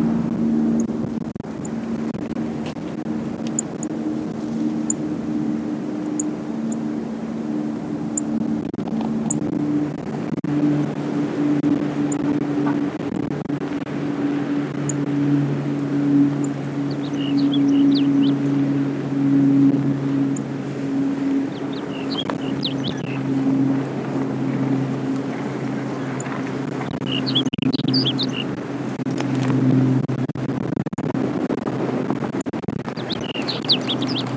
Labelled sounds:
Bell's Sparrow (Artemisiospiza belli)